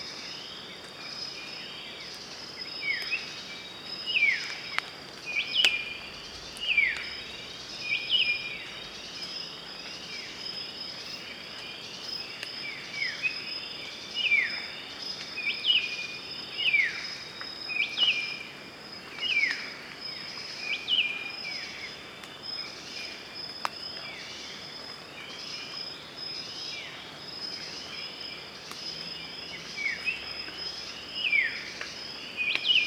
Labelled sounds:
Black-faced Monarch (Monarcha melanopsis)
- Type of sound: song